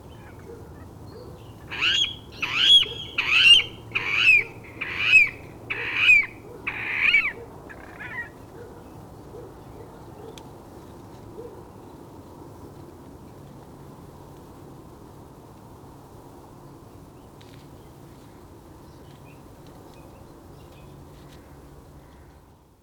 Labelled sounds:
Water Rail (Rallus aquaticus)
- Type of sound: call
- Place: Fairburn Ings, North Yorkshire, England, United Kingdom
- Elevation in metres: 10
- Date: 1995-12-26